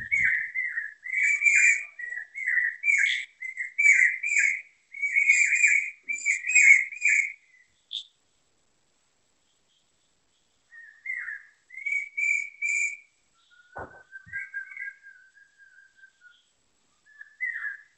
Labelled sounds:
Common Hawk-Cuckoo (Hierococcyx varius)
- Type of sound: call